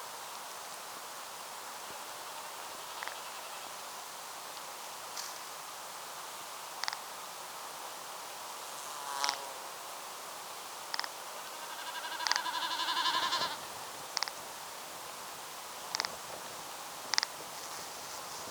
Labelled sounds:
Rock Ptarmigan (Lagopus muta)
- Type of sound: call